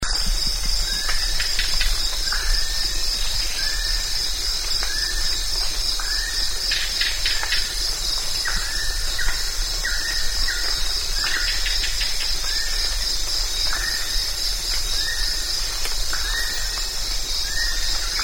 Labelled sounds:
Rufous-collared Kingfisher (Actenoides concretus)
- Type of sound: song
- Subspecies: concretus
- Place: Johor, Panti Forest Reserve, Bunker Trail, Malaysia
- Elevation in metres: 18
- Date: 2010-10-26 06:33
- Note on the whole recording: Kind of loose duet of a pair